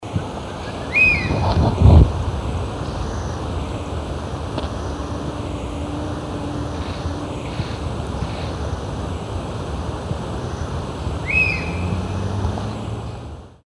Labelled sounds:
Black Hawk-Eagle (Spizaetus tyrannus)
- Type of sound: call
- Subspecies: serus
- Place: Morona-Santiago: e-slope Cord. de Cutucú: Uuntsuants, Ecuador
- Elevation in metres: 700
- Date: 2002-01-24 9:40